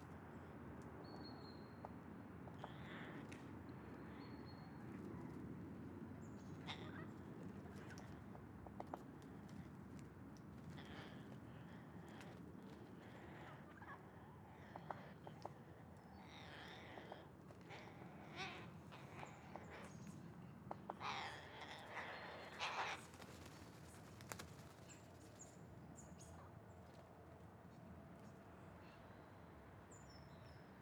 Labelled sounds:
Yellow-headed Amazon (Amazona oratrix)
- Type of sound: call
- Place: Stuttgart, Baden-Württemberg, Germany
- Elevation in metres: 220
- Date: 2018-11-25 08:14
- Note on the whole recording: A group of 10 Yellow-headed Amazons (including Pepe & Lola) perched on a tree, making a stop-over before they go feeding. Occasionally playful squabbling of two young (2 cy) pairs. Not exact location. High-pass filter 75 Hz 48 dB. Cut 1 of 3. Guide: Bianca Hahn. "Swabian" Yellow-headed Amazon (Amazona oratrix) in Stuttgart / Germany